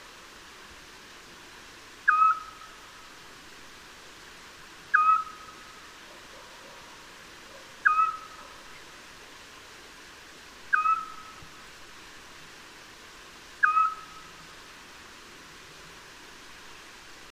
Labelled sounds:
Eurasian Scops Owl (Otus scops)
- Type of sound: song